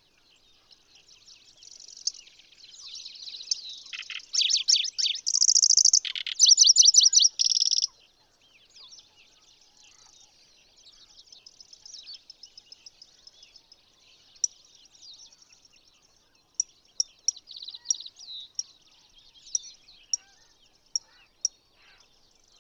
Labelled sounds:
Pallas's Grasshopper Warbler (Helopsaltes certhiola)
- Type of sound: song